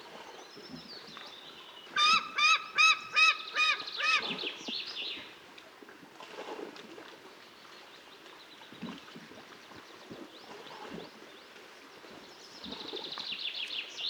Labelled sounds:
White-tailed Eagle (Haliaeetus albicilla)